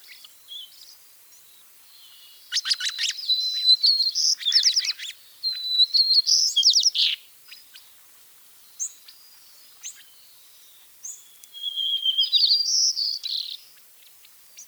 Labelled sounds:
White-crowned Sparrow (Zonotrichia leucophrys)